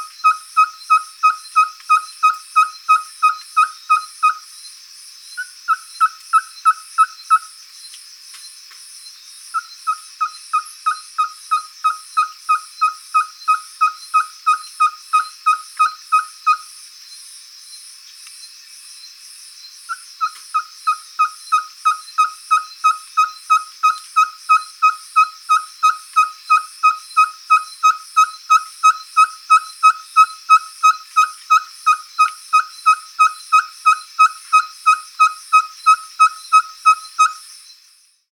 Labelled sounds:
Ferruginous Pygmy Owl (Glaucidium brasilianum)
- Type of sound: song